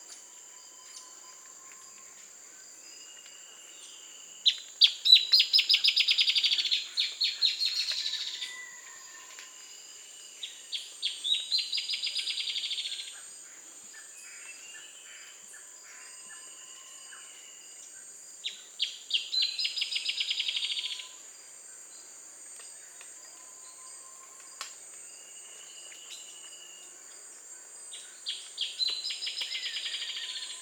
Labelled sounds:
Striated Antbird (Drymophila devillei)